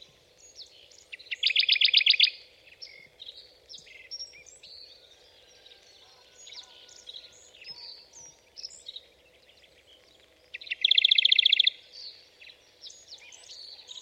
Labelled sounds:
Radde's Warbler (Phylloscopus schwarzi)
- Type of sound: song